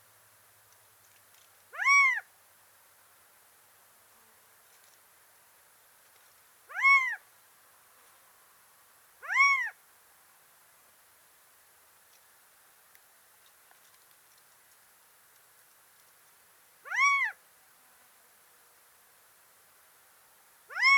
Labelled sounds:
Gambel's Quail (Callipepla gambelii)
- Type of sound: song